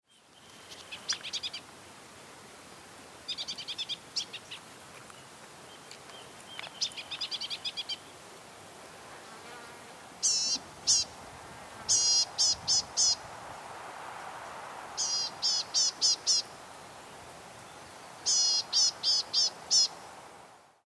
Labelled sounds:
Blue-grey Gnatcatcher (Polioptila caerulea)
- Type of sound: call, imitation
- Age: adult
- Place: Mount Diablo State Park, Contra Costa County, California, United States
- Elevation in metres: 440
- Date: 2022-06-03 14:30
- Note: Starts out with a mimic of an American Robin, then calls. The gnatcatcher was directly above the trail, vocalizing and moving within dense chamise chapparal